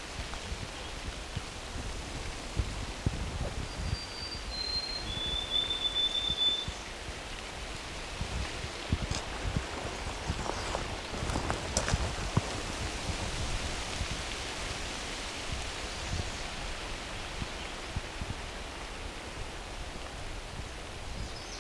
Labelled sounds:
White-throated Sparrow (Zonotrichia albicollis)
- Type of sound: song